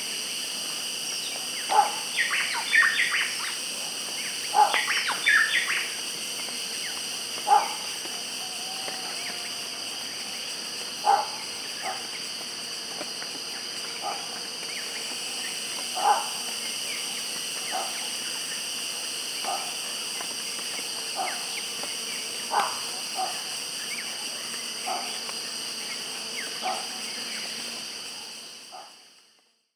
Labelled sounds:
Golden Fruit Dove (Ptilinopus luteovirens)
- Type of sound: song